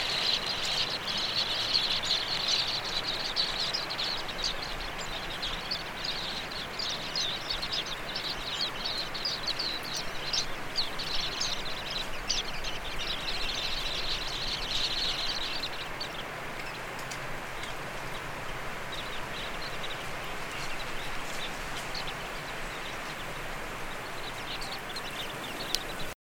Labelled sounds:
Western Sandpiper (Calidris mauri)
- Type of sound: call